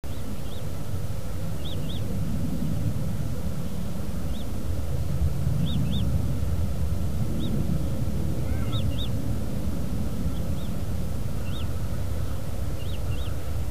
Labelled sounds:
Woodlark (Lullula arborea)
- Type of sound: flight call
- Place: Herk-de-Stad, Limburg, Vlaanderen, Belgium
- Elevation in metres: 20
- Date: 2016-10-20 09:30